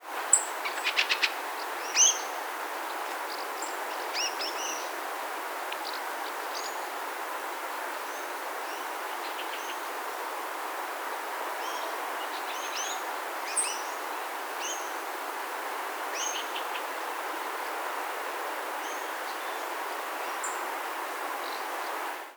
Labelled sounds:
Fieldfare (Turdus pilaris)
- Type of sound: call, flight call
- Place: Gemeinde Schlins (near Schlins), Feldkirch, Vorarlberg, Austria
- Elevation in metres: 500
- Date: 2021-08-08 09:30